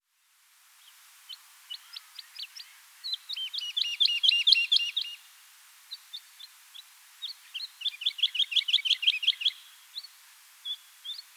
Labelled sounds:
Woodlark (Lullula arborea)
- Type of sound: song
- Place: Astorga (near Velilla de la Reina), León, Castile and León, Spain
- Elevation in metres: 950
- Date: 2023-12-15 11:15
- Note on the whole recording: Not yet a perfect and pure song (immature bird)